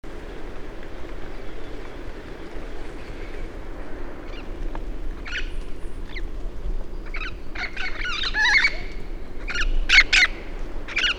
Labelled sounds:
Scaly-naped Amazon (Amazona mercenarius)
- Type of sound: call
- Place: Bosque Paja Blanca, Chotas, Cajamarca, Peru
- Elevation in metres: 3000
- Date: 2008-07-08 8:05